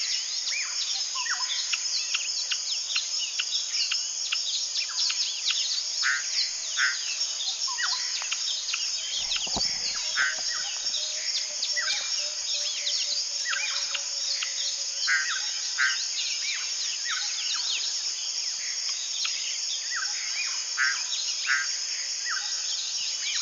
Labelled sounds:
Chinspot Batis (Batis molitor)